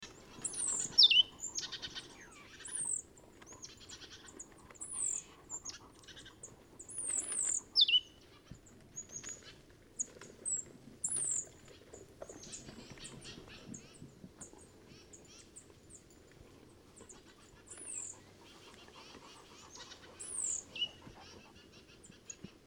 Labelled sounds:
Black-crested Titmouse (Baeolophus atricristatus)
- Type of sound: alarm call, call
- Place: South Llano River State Park, Junction, Kimble, Texas, United States
- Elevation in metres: 550
- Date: 2015-11-08 08:00